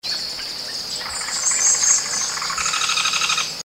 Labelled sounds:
White-headed Wood Hoopoe (Phoeniculus bollei)
- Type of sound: song
- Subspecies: okuensis
- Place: Cameroon Kilum Ijim Protected Area, Lake Oku, Cameroon
- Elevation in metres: 2300
- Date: 2012-04-04